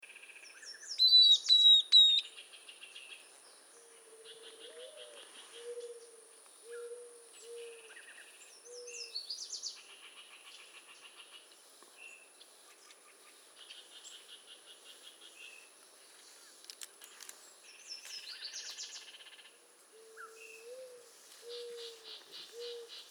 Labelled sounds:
Northern Beardless Tyrannulet (Camptostoma imberbe)
- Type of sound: call, song
- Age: adult, juvenile
- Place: San Bernardino National Wildlife Refuge, Cochise County, Arizona, United States
- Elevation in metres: 1100
- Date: 2022-08-05 11:40
- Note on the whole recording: 3-note song-like vocalization at the start, more of these before the recording started, I think from a juvenile, but also an adult present and perhaps a third bird; eventually some little chases with interaction calls, not clearly "hostile" but all the context here hard to figure out; some of the calls uncommon/interesting, starting with quiet 'pee' notes followed by louder interactions from another at 1:14 to 1:30; interval shortened at 1:50